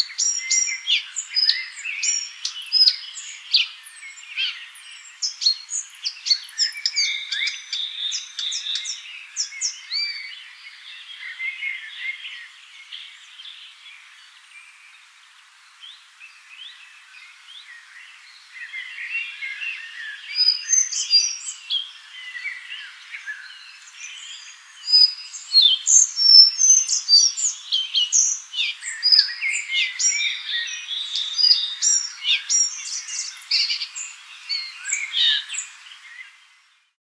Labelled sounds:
Collared Flycatcher (Ficedula albicollis)
- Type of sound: song